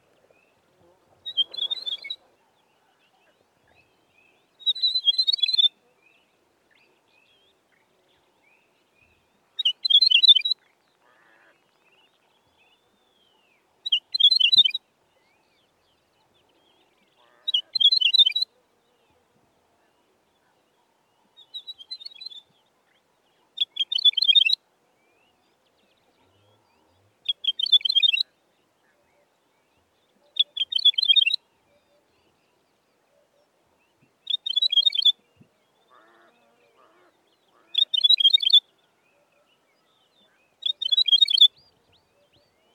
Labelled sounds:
Large-billed Lark (Galerida magnirostris)
- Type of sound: song
- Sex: male
- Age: adult
- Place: Aberdeen Plain (near Noagashoogte), Western District, Eastern Cape, South Africa
- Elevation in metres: 460
- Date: 2022-01-02 07:30
- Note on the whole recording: Male seen singing in the early morning in mid summer from the top of a small bush on an open Karoo plain